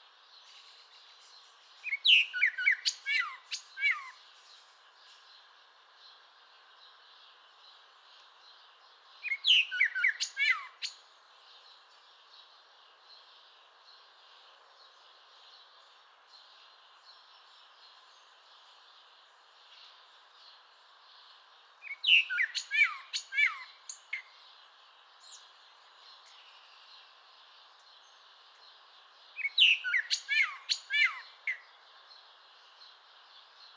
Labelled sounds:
Blue Mockingbird (Melanotis caerulescens)
- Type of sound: song